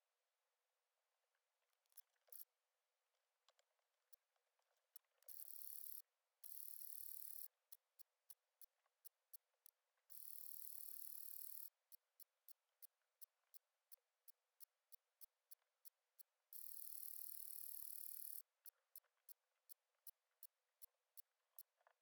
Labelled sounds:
Caribbean meadow katydid (Conocephalus cinereus)
- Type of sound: calling song